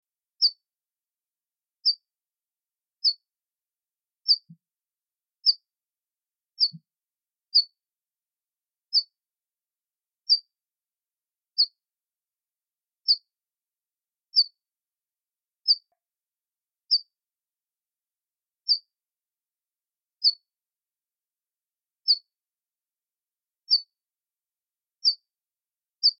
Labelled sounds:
Tree Pipit (Anthus trivialis)
- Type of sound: call
- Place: Takenetorp, Högboda, Värmland, Sweden
- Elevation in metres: 20
- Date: 1991-07-29 05:30
- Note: Warning